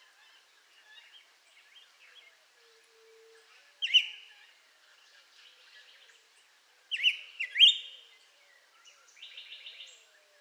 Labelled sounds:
Yellow Grosbeak (Pheucticus chrysopeplus)
- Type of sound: song